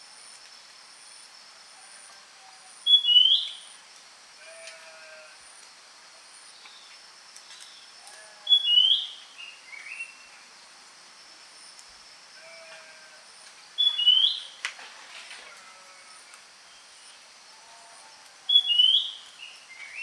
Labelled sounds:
Javan Black-capped Babbler (Pellorneum capistratum)
- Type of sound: song
- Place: Kecamatan Nyalindung, Kabupaten Sukabumi, Jawa Barat, Indonesia
- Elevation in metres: 800
- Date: 2023-01-06 09:00
- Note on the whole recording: Two birds calling from bushes. Zoom F3+Synco D1 Shotgun Microphone. Normalized to -3dB, high pass filter @1000 hz 12dB